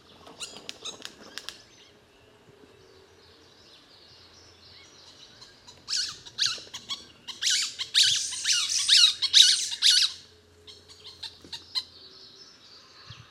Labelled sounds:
Sulphur-bellied Flycatcher (Myiodynastes luteiventris)
- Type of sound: call